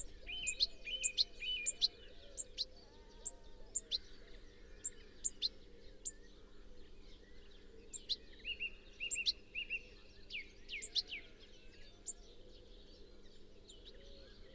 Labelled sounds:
European Goldfinch (Carduelis carduelis)
- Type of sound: call, flight call
- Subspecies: carduelis
- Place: Ryedale District (near Helperthorpe), North Yorkshire, England, United Kingdom
- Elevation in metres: 80
- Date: 2023-05-29 05:35